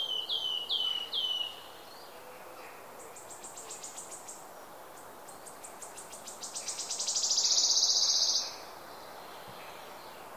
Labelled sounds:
Wood Warbler (Phylloscopus sibilatrix)
- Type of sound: song